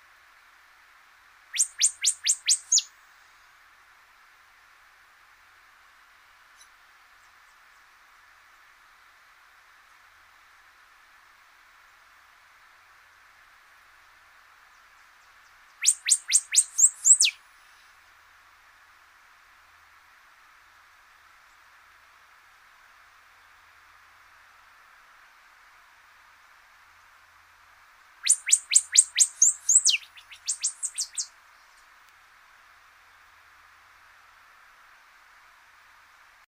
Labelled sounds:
Tit-like Dacnis (Xenodacnis parina)
- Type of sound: song